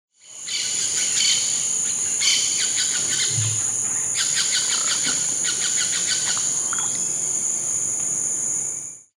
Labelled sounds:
Agami Heron (Agamia agami)
- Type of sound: call
- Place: Iranduba, Amazonas, Brazil
- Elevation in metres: 20
- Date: 2017-09-26 11:00
- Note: Quiet purring growl from a young bird along bank of a creek amid exposed seasonally-flooded forest (but at low water). Simultaneously recorded by Gabriel Leite (XC390724)